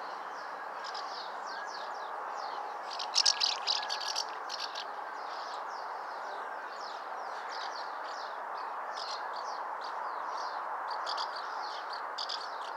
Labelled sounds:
Common House Martin (Delichon urbicum)
- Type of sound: flight call